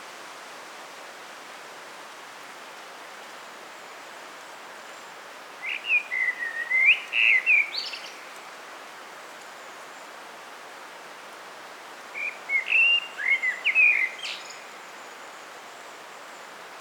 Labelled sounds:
Common Blackbird (Turdus merula)
- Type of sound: song